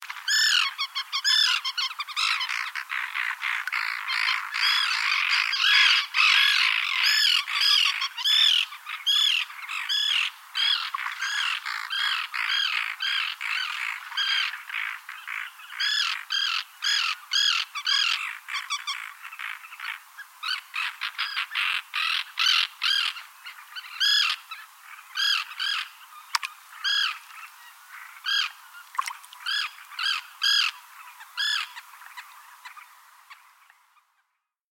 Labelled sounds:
Common Tern (Sterna hirundo)
- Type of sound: call, flight call
- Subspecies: hirundo
- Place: Chablais de Cudrefin, VD, Switzerland
- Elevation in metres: 420
- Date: 2014-06-03 12:30